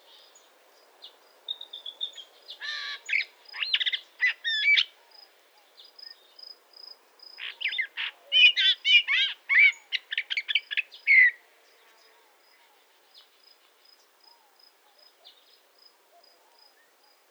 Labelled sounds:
Crissal Thrasher (Toxostoma crissale)
- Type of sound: song